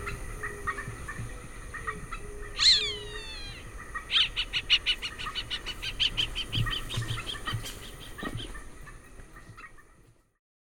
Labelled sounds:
Roadside Hawk (Rupornis magnirostris)
- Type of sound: flight call